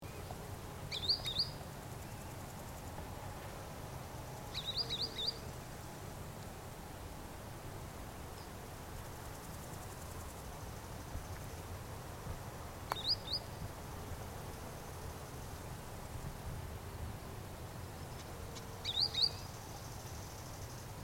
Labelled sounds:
Green Sandpiper (Tringa ochropus)
- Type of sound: flight call
- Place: Dußlingen, Baden-Württemberg, Germany
- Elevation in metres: 410
- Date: 2011-08-03 16:20